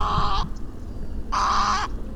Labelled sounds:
Snowy Egret (Egretta thula)
- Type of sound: alarm call, flight call
- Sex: male
- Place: Presa del Bosque, Zitácuaro, Michoacán, Mexico
- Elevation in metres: 1700
- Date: 2019-02-13 18:30